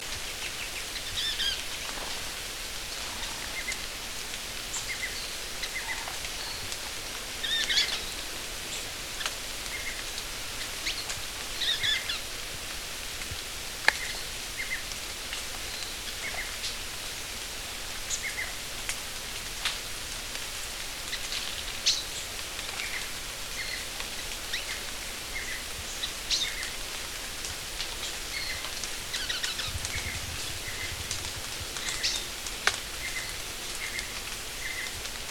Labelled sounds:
Unicolored Antwren (Myrmotherula unicolor)